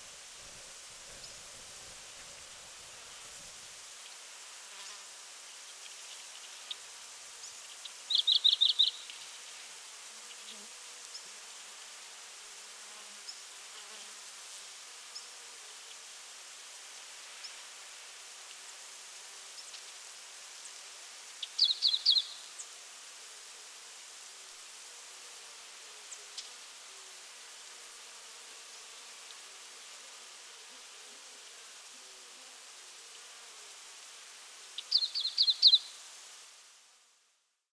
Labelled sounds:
Sulphur-bellied Warbler (Phylloscopus griseolus)
- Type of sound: song